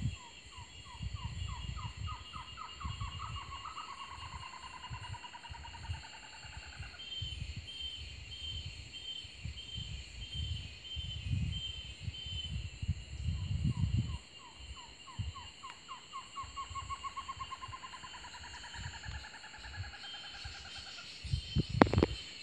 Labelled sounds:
White-tailed Trogon (Trogon chionurus)
- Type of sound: song